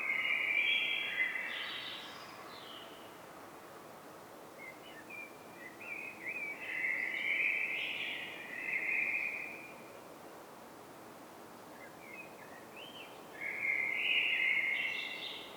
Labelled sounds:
Common Blackbird (Turdus merula)
- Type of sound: song